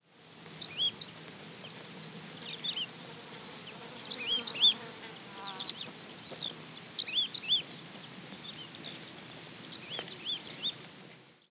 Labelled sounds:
Woodlark (Lullula arborea)
- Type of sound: flight call
- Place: Payra-sur-l'Hers, Aude, Occitanie, France
- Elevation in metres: 260
- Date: 2019-10-24 12:00